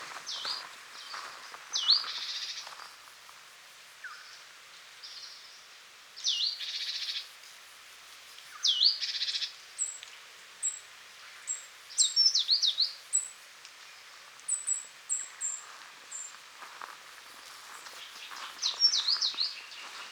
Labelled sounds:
Great Tit (Parus major)
- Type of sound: aberrant, call
- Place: Tosontsengel, Zavkhan, Mongolia
- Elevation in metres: 2100
- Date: 2022-09-08 14:00